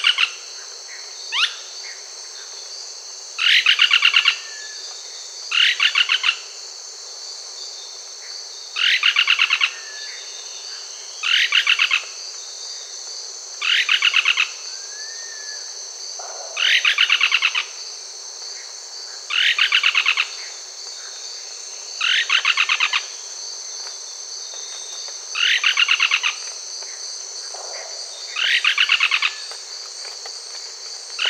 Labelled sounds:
Para Foliage-gleaner (Automolus paraensis)